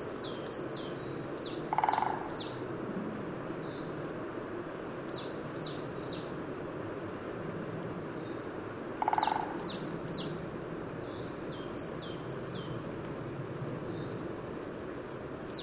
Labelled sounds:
Great Spotted Woodpecker (Dendrocopos major)
- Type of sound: drumming